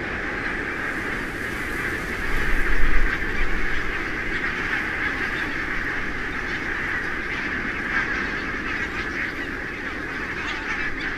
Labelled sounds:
Barnacle Goose (Branta leucopsis)